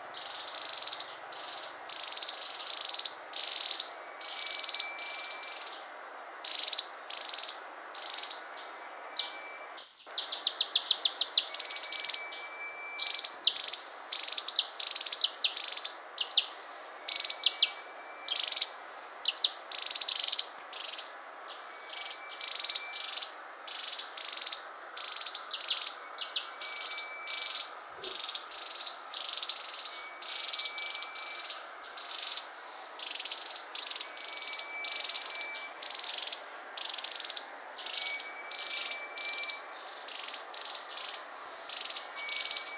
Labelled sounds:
Javan Tesia (Tesia superciliaris)
- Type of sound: alarm call